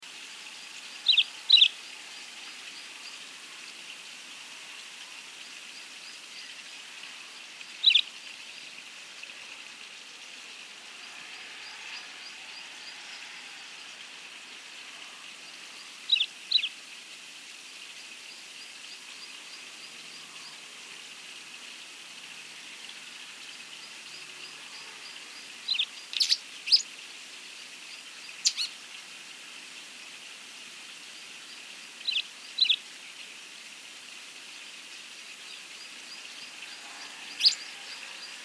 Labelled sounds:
Familiar Chat (Oenanthe familiaris)
- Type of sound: call
- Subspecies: familiaris
- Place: The Trail House (near Betty's Bay), Overberg District Municipality, Western Cape, South Africa
- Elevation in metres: 40
- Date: 2019-11-20 16:22